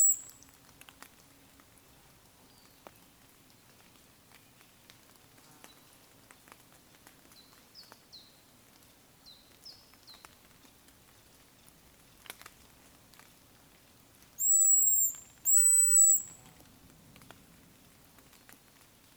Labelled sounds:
Eurasian Pygmy Owl (Glaucidium passerinum)
- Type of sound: call